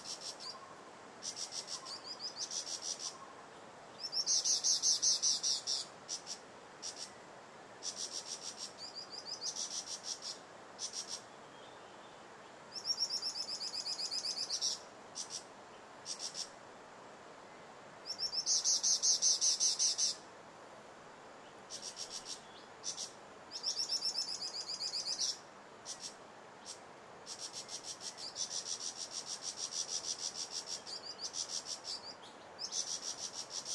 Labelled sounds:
Grey-cheeked Fulvetta (Alcippe morrisonia)
- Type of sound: call